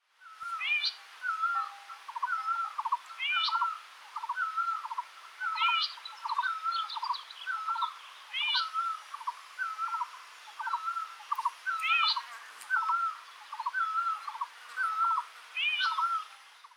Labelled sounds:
Grey-eyed Bulbul (Iole propinqua)
- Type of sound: call
- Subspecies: propinqua
- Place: Phou Khoun, Luang Prabang, Laos
- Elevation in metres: 1400
- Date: 2023-04-12 16:45